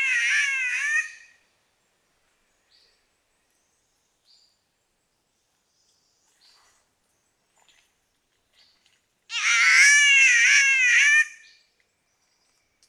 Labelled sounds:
Green Catbird (Ailuroedus crassirostris)
- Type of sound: song